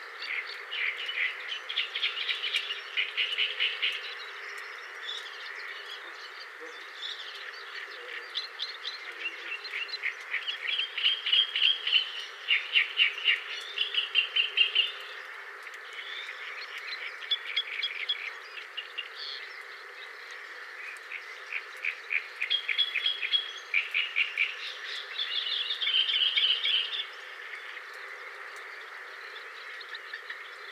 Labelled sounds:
Great Reed Warbler (Acrocephalus arundinaceus)
- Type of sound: song